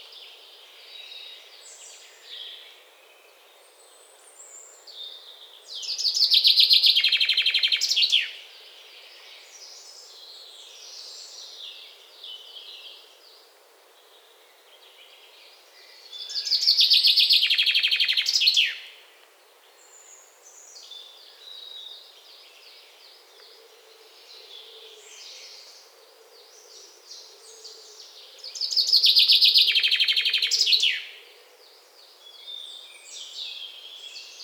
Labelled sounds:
Common Chaffinch (Fringilla coelebs)